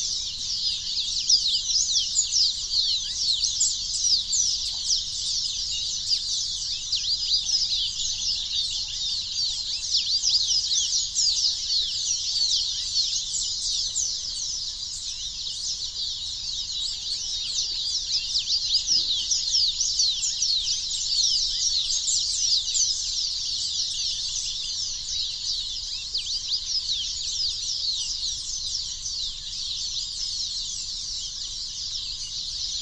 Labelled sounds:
Ruddy-breasted Seedeater (Sporophila minuta)
- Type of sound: call